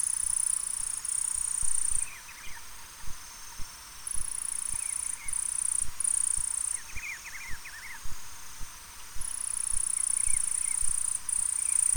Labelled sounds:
Gilded Sapphire (Hylocharis chrysura)
- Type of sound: song